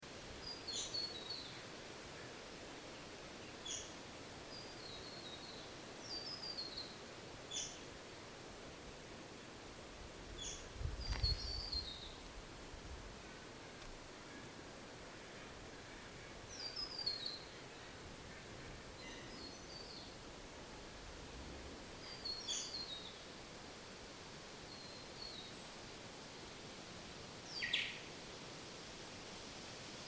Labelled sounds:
Scarlet Myzomela (Myzomela sanguinolenta)
- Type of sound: song
- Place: Cooloola, Gympie Regional, Queensland, Australia
- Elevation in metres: 20
- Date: 2021-04-14 14:30